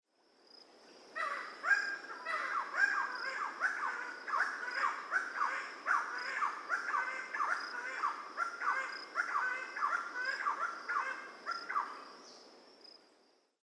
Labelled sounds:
Hornbill Friarbird (Philemon yorki)
- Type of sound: duet
- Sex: female, male
- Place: Daintree National Park, Queensland, Australia
- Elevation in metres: 20
- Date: 2015-08-15 16:30